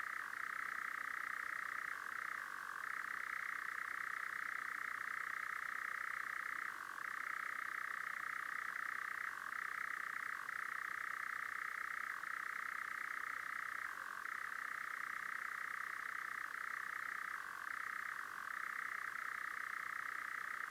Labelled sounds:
European Nightjar (Caprimulgus europaeus)
- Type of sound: song